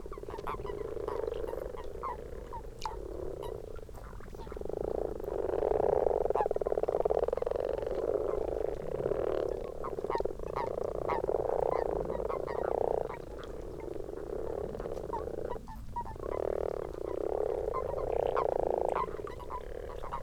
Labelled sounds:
Common Frog (Rana temporaria)
- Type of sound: advertisement call